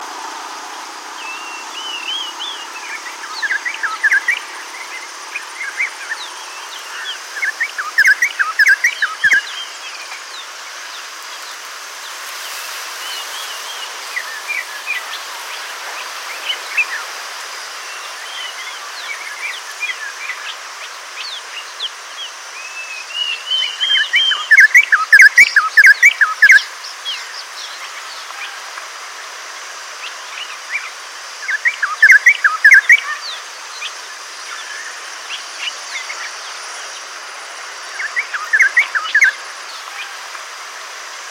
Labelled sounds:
White-browed Robin-Chat (Cossypha heuglini)
- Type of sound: song
- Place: Family Cottage, Bagamoyo, Pwani Region, Tanzania
- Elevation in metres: 10
- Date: 2018-12-13 15:30